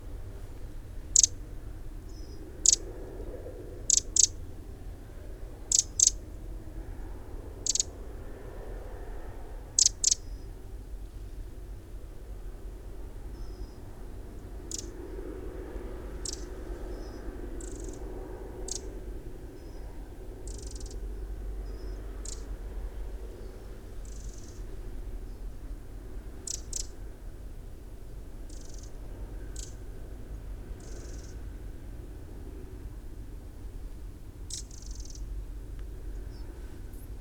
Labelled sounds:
Eurasian Wren (Troglodytes troglodytes)
- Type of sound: call
- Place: Ryedale District (near West Lutton), North Yorkshire, England, United Kingdom
- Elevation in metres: 100
- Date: 2011-09-25 06:33